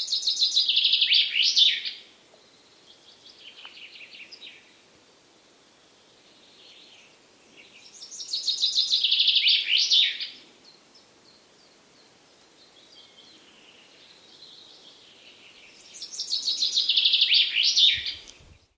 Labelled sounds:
Common Chaffinch (Fringilla coelebs)
- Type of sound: song